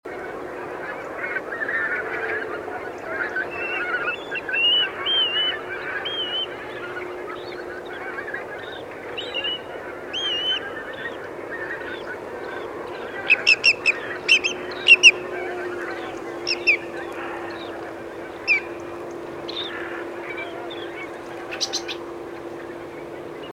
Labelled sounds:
Grey Plover (Pluvialis squatarola)
- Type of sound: alarm call, call, flight call
- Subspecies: squatarola
- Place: Strathbeg, Aberdeenshire, Scotland, United Kingdom
- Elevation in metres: 10
- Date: 2021-09-29 19:15